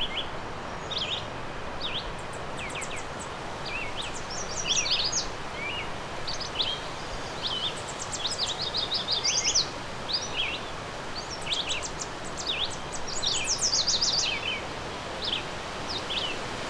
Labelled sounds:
Red-eyed Vireo (Vireo olivaceus)
- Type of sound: song